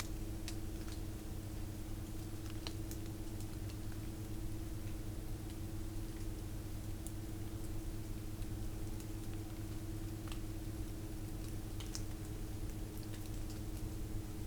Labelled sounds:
Tawny Owl (Strix aluco)
- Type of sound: call